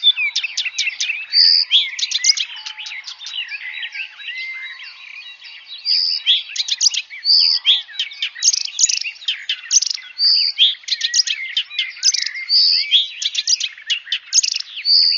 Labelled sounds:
Blyth's Reed Warbler (Acrocephalus dumetorum)